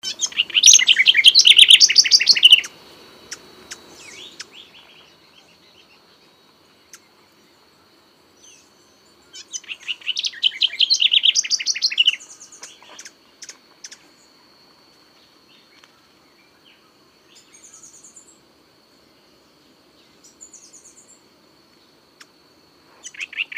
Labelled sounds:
House Wren (Troglodytes aedon)
- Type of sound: song
- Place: Ibagué, Tolima, Colombia
- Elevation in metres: 1200
- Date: 2016-09-16 09:10